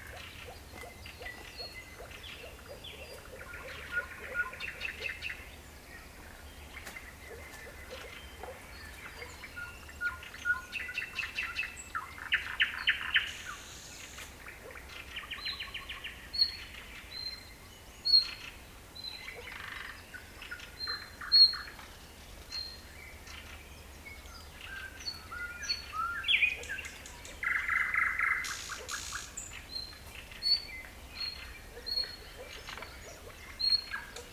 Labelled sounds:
Thrush Nightingale (Luscinia luscinia)